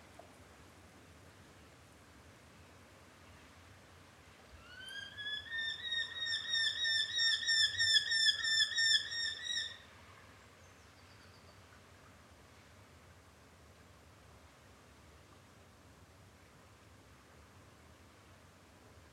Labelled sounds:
Eurasian Hobby (Falco subbuteo)